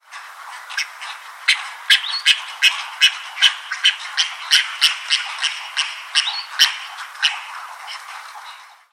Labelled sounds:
African Darter (Anhinga rufa)
- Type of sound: call
- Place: Port Alfred, Eastern Cape, South Africa
- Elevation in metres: 0
- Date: 2016-06-17 17:11